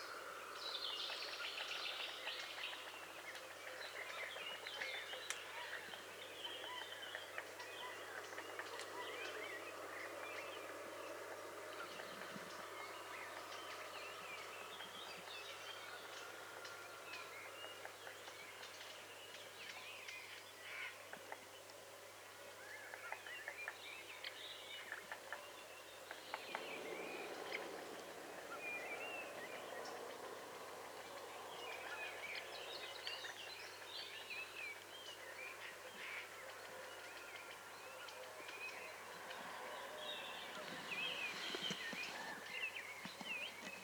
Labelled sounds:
California Quail (Callipepla californica)